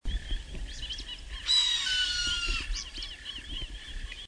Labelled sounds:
Harris's Hawk (Parabuteo unicinctus)
- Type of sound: call
- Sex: female, male
- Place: Ana Zumarán, Union, Córdoba, Argentina
- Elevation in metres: 180
- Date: 1984-11-11 16:30
- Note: Call of one subadult hawk attending feathered chicks